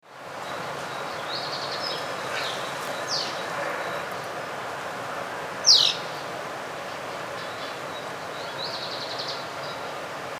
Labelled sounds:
Common House Martin (Delichon urbicum)
- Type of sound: flight call
- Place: Montpellier, Hérault, Occitanie, France
- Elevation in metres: 40
- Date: 2024-03-28 18:01